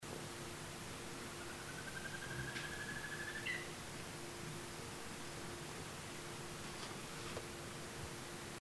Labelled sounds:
Greyish Mourner (Rhytipterna simplex)
- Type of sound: song
- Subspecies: frederici
- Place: Zamora-Chinchipe: Filo de Chumbiriatza, tepui 4.5 km SW Las Orchideas, above "Cabañas Yankuam", Nangaritza Valley, Ecuador
- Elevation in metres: 1550
- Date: 2010-08-07 10:15